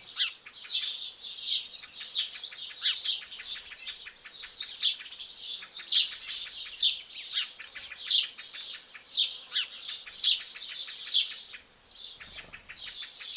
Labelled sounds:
House Sparrow (Passer domesticus)